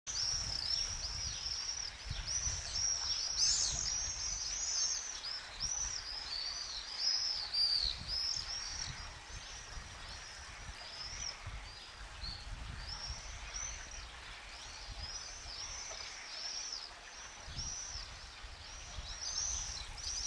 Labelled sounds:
Common Swift (Apus apus)
- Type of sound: flight call
- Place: castaño del robledo, huelva, andalucía, Spain
- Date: 2015-06-01